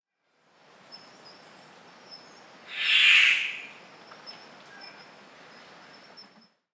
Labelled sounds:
Victoria's Riflebird (Ptiloris victoriae)
- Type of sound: song
- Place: Wallaman Falls Rd, Girringun National Park, Queensland, Australia
- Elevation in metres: 600
- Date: 2018-09-08 09:00